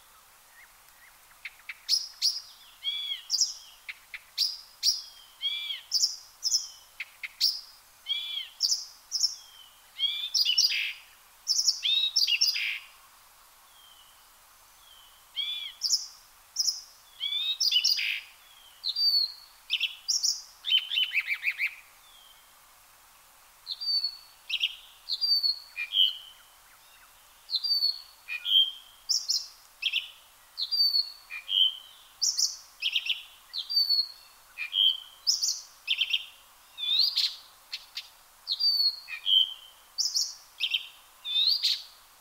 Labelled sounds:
Blyth's Reed Warbler (Acrocephalus dumetorum)